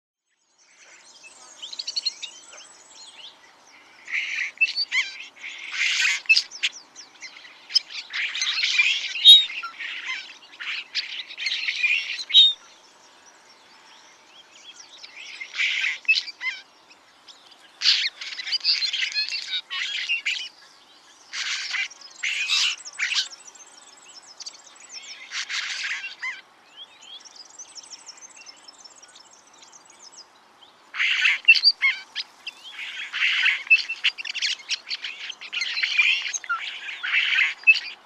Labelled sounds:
Cape Sugarbird (Promerops cafer)
- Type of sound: song
- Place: Kirstenbosch Botanical Garden, Cape Town, Western Cape, South Africa
- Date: 2017-10-02 09:00